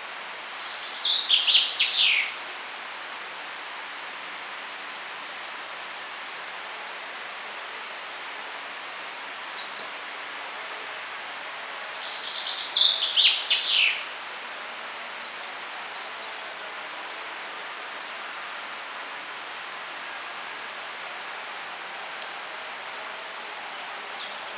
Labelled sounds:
Common Chaffinch (Fringilla coelebs)
- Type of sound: song